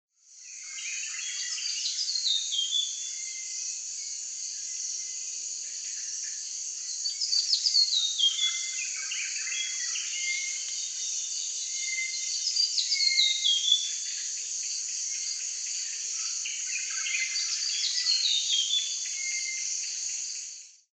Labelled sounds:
Green Crombec (Sylvietta virens)
- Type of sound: song
- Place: Kombo East, West Coast Region, Gambia
- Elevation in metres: 20
- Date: 2018-06-26 07:30